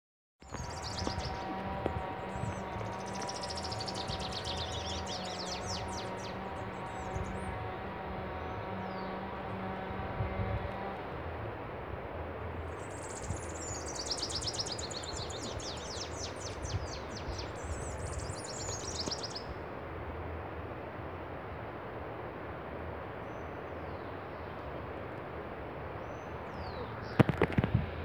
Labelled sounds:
Yellow-headed Brushfinch (Atlapetes flaviceps)
- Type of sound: song
- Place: Conbeima canyon. Ibague. Tolima, Colombia
- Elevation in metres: 1400
- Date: 2016-07-06 14:00